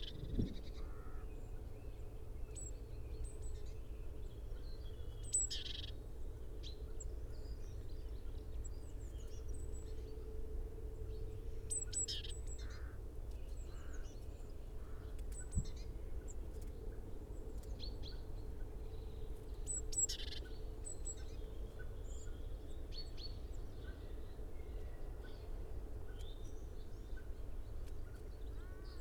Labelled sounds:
Great Tit (Parus major)
- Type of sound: call